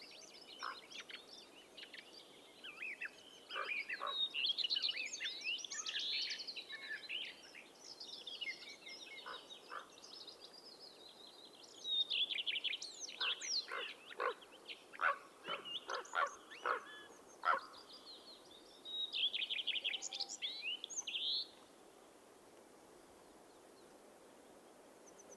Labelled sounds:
Common Redstart (Phoenicurus phoenicurus)
- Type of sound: song